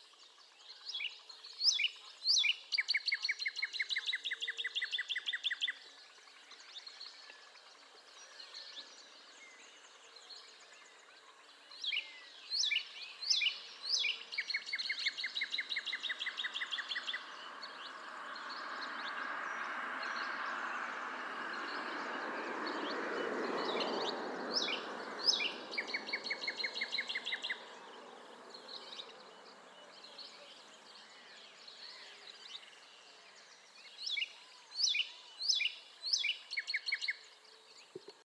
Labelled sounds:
Northern Cardinal (Cardinalis cardinalis)
- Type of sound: song